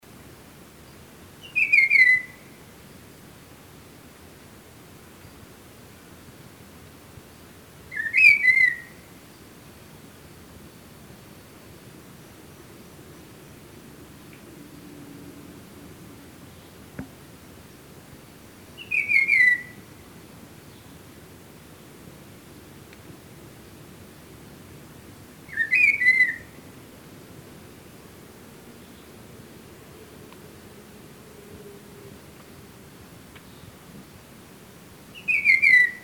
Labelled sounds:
Slate-colored Grosbeak (Saltator grossus)
- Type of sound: song
- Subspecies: saturatus
- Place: El Oro: Reserva Buenaventura 9 km WNW Piñas, Ecuador
- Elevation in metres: 900
- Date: 1990-09-25